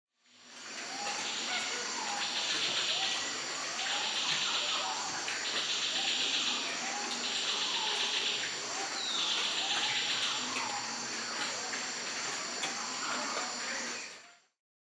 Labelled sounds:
Golden Cuckooshrike (Campochaera sloetii)
- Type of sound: call
- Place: near Malagufuk, Klasow Valley, Sorong, Papua Barat, Indonesia
- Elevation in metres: 100
- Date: 2019-08-27 08:00